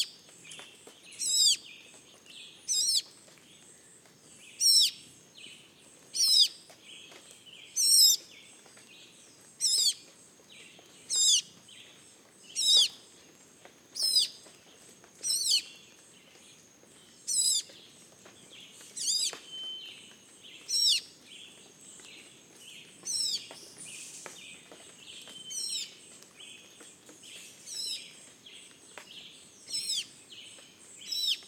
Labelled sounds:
St. Lucia Oriole (Icterus laudabilis)
- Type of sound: call